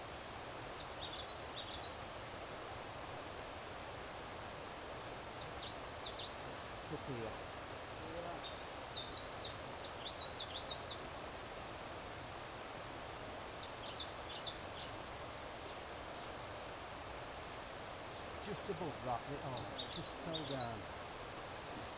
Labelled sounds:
Alström's Warbler (Phylloscopus soror)
- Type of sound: song